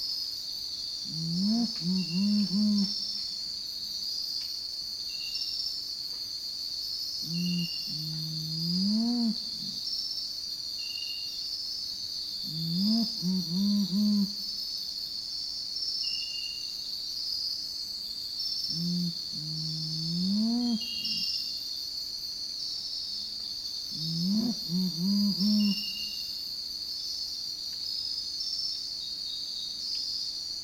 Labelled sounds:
Crestless Curassow (Mitu tomentosum)
- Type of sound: song